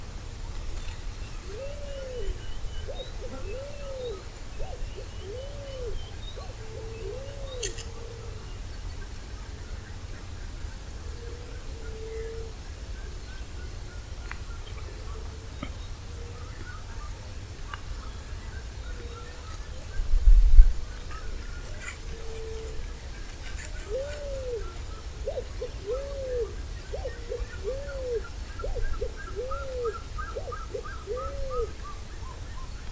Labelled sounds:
Pale-vented Pigeon (Patagioenas cayennensis)
- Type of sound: song
- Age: adult
- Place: Taquaral de Goiás, Taquaral de Goiás, Goiás, Brazil
- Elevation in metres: 750
- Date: 2023-06-22 8:17
- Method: in the hand